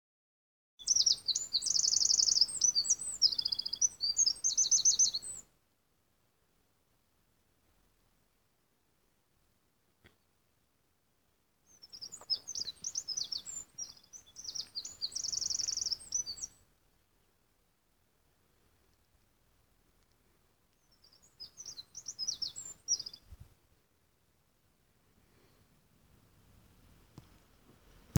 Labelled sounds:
Eurasian Wren (Troglodytes troglodytes)
- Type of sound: song
- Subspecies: cypriotes
- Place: Tsada, Paphos, Cyprus
- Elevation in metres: 500
- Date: 2015-01-29 16:00